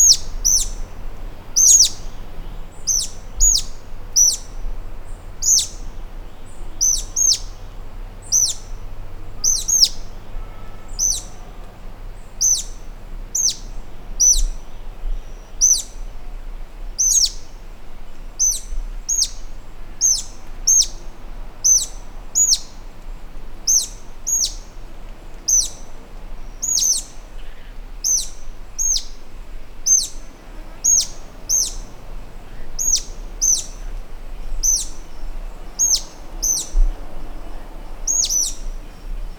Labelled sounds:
Grey-bellied Spinetail (Synallaxis cinerascens)